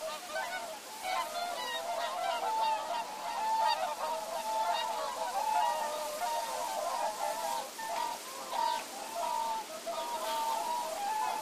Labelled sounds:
Whooper Swan (Cygnus cygnus)
- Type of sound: call